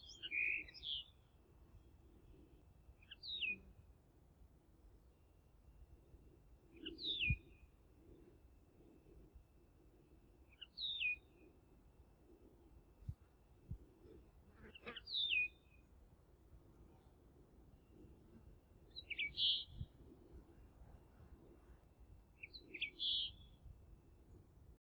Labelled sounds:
Common Linnet (Linaria cannabina)
- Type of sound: song